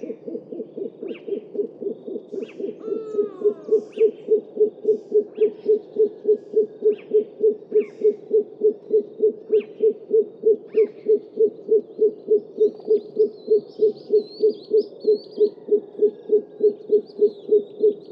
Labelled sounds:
Speckled Pigeon (Columba guinea)
- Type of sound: song